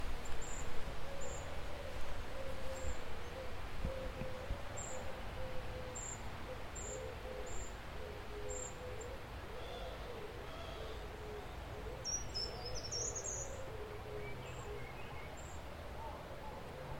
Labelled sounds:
Short-toed Treecreeper (Certhia brachydactyla)
- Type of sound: call, song
- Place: Baix Camp (near Cambrils), Tarragona, Catalunya, Spain
- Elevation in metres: 0
- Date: 2020-06-08 09:00